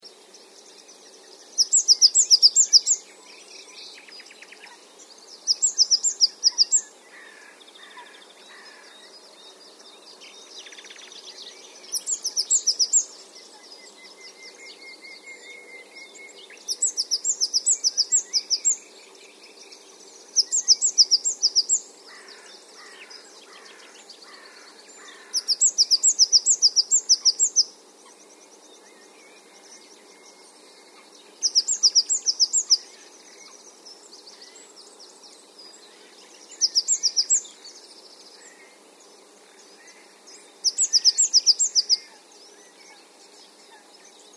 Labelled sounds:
Great Tit (Parus major)
- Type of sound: song
- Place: Iteuil, Vienne, Poitou-Charentes, France
- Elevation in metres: 130
- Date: 2015-04-20 08:00